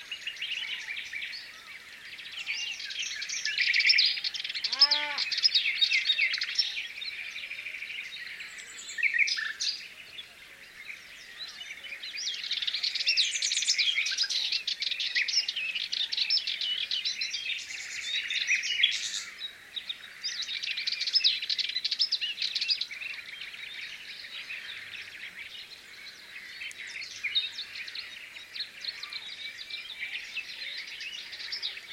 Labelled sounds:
Sardinian Warbler (Curruca melanocephala)